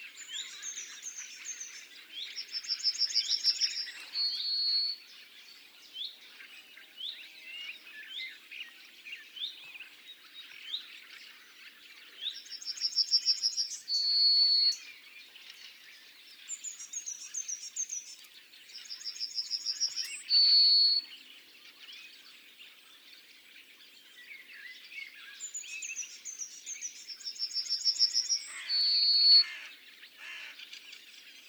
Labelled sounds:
Yellowhammer (Emberiza citrinella)
- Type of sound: song